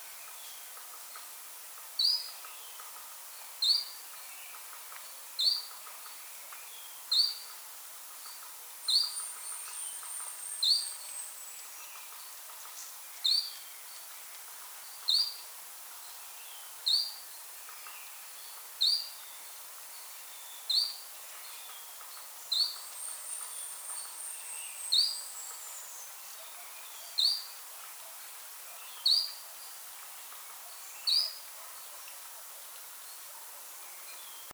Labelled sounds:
Painted Manakin (Machaeropterus eckelberryi)
- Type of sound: song